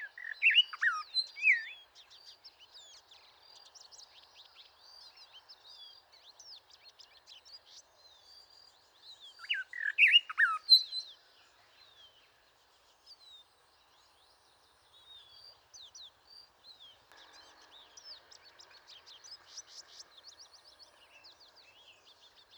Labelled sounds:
Blue Mockingbird (Melanotis caerulescens)
- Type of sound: song